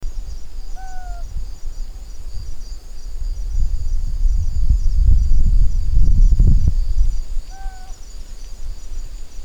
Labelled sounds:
Torotoroka Scops Owl (Otus madagascariensis)
- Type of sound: call
- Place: Montagne des Français, Madagascar
- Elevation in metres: 320
- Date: 2021-08-13 06:55
- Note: Poorly known call. Quiet and easily missed